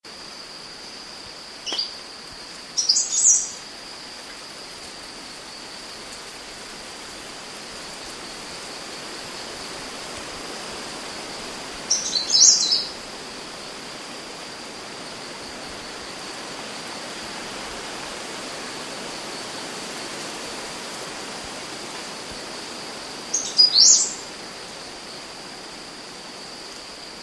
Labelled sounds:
Timor Leaf Warbler (Phylloscopus presbytes)
- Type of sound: song
- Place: Mt Manucocco, Atauro Island, East Timor
- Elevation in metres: 850
- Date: 2014-03-20 10:00
- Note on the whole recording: Previously uploaded as AV19337 on Project Avocet. Subspecies uncertain